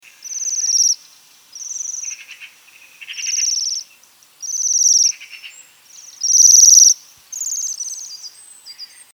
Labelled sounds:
Bohemian Waxwing (Bombycilla garrulus)
- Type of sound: call
- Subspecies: garrulus
- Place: Lange Velden, Wondelgem, Oost-Vlaanderen, Belgium
- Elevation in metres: 0
- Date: 2017-01-22